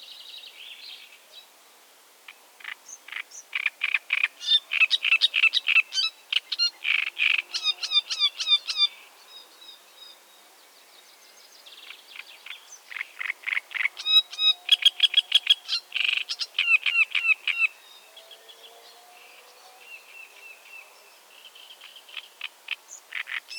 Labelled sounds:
Great Reed Warbler (Acrocephalus arundinaceus)
- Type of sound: song